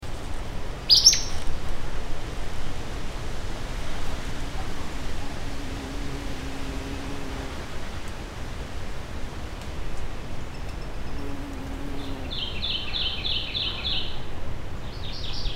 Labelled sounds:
Acadian Flycatcher (Empidonax virescens)
- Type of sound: song
- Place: Overland Park Arboretum & Botanical Gardens, Johnson County, Kansas, United States
- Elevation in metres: 300
- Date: 2017-05-15 10:56
- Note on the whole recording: Natural song from bird shallow wooded ravine, about 6m off trail